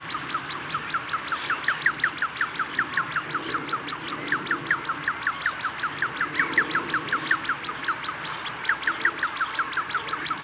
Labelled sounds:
Common Shelduck (Tadorna tadorna)
- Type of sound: call
- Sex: male
- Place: Bērzciems, Latvia
- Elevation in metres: 0
- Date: 2007-04-27 15:41